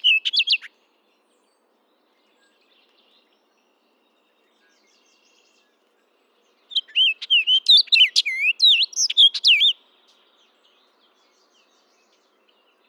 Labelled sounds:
Orchard Oriole (Icterus spurius)
- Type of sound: song